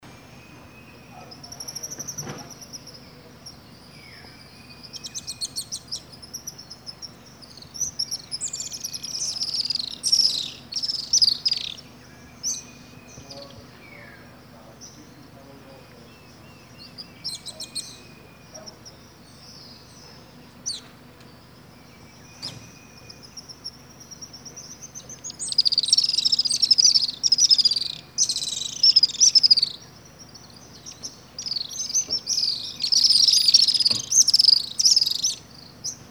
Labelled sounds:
Little Swift (Apus affinis)
- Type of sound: call
- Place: Taita-Taveta County, Kenya
- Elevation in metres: 950
- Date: 2013-11-29 08:00